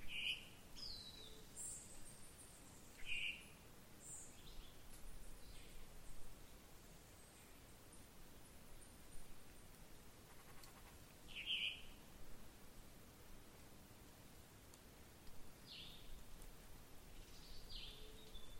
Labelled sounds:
Grey-and-gold Warbler (Myiothlypis fraseri)
- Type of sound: song